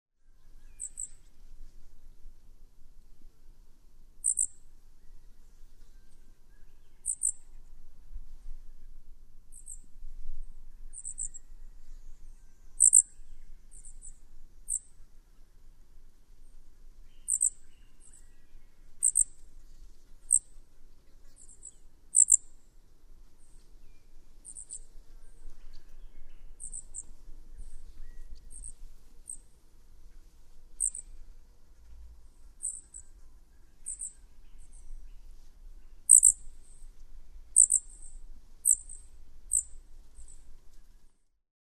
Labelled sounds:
Southern Emu-wren (Stipiturus malachurus)
- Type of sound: call
- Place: Anglesea, Victoria, Australia
- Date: 2023-10-13 11:00